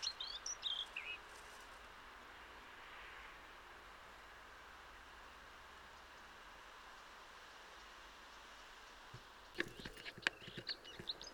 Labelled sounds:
Common Whitethroat (Curruca communis)
- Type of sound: subsong